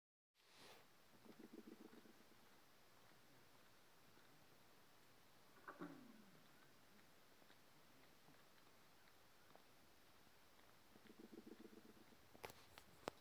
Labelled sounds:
Tawny-browed Owl (Pulsatrix koeniswaldiana)
- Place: Puerto Iguazú, Iguazú, Misiones, Argentina
- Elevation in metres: 170
- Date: 2019-07-17 22:00